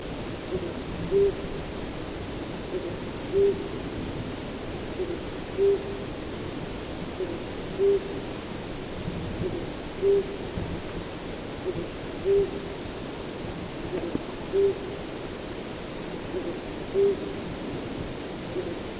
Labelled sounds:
Flammulated Owl (Psiloscops flammeolus)
- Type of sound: call
- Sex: male
- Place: Angeles Crest Highway mile 65.5, San Gabriel Mountains, Los Angeles County, California, United States
- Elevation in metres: 2100
- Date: 2017-05-19 21:08
- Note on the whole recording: Recorded at a range of 30-50 meters on a north-facing slope in an area with sugar pines, Jeffrey pines, and white firs. Equipment: Sony PCM-M10, Sennheiser ME62, and a Telinga 22 inch parabola. Edits to the file: trimmed at both ends and normalized to -3 dB